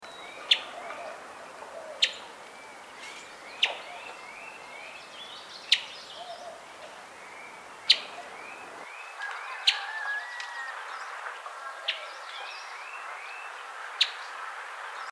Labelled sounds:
Hepatic Tanager (Piranga hepatica)
- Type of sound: call
- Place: Reserva Ecológica Sierra de San Juan--La Noria, Nayarit, Mexico
- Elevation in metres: 1600
- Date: 2015-04-10 09:15